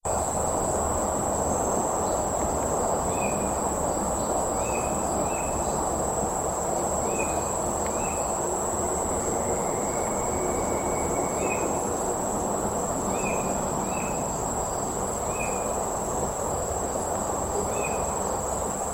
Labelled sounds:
Hauxwell's Thrush (Turdus hauxwelli)
- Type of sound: call
- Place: Santo Antônio do Leverger, Santo Antônio do Leverger, Mato Grosso, Brazil
- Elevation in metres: 150
- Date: 2013-12-08 17:00